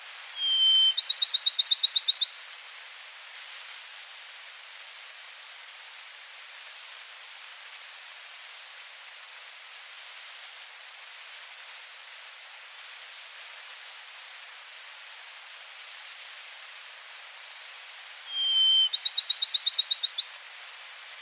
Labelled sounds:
Bachman's Sparrow (Peucaea aestivalis)
- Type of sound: song